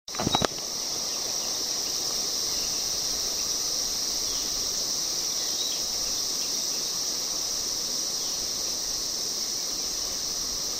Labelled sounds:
Rennell Starling (Aplonis insularis)
- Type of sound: call, song
- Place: Rennell and Bellona Province, Solomon Islands
- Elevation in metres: 30
- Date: 2015-05-09 09:00
- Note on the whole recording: Scarce, the sharp but musical "zik: call was a good way to find it. I saw 4 on the first day and 5 next day including a nesting pair at hole in an epiphyte clump which is where this recording was made. The island is being badly damaged by logging